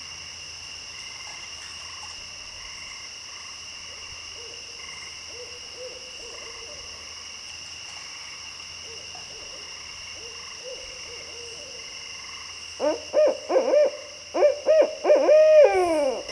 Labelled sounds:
Barred Owl (Strix varia)